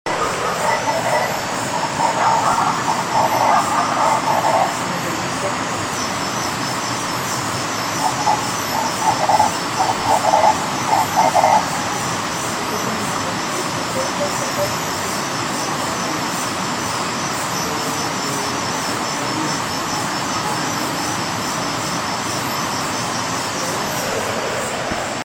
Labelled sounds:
Colombian Chachalaca (Ortalis columbiana)
- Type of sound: song
- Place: El canon del Rio Claro, Antioquia, Colombia
- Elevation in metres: 380
- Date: 2006-08-18 09:22